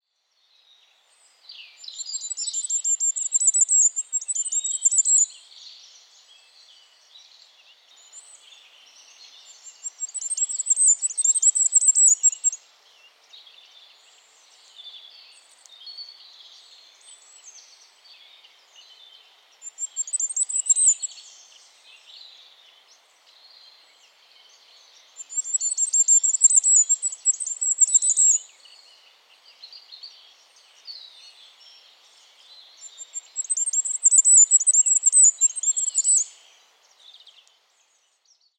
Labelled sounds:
Common Firecrest (Regulus ignicapilla)
- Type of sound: song
- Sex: male
- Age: adult
- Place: Xinzo, Brión, A Coruña, Galicia, Spain
- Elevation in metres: 100
- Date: 2024-01-24 17:00
- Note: SNR 55 dB. Song with long phrases